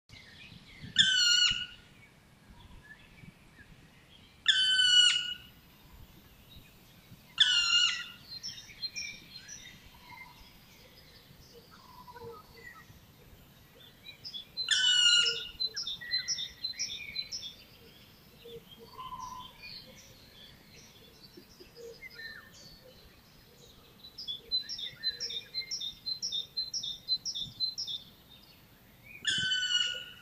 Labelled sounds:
Black Woodpecker (Dryocopus martius)
- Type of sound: call
- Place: Brandenburg (near Storkow (Mark)), Brandenburg, Germany
- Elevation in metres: 40
- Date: 2017-05-06 08:25